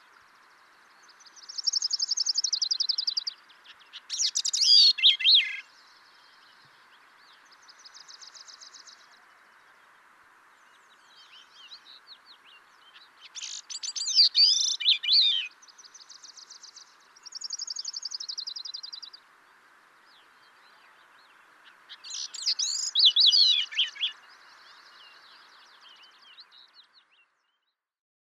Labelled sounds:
Grey-cheeked Thrush (Catharus minimus)
- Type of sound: song